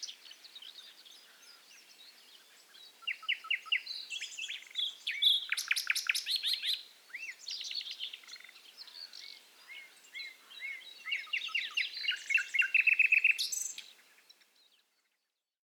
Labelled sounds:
Common Nightingale (Luscinia megarhynchos)
- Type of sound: song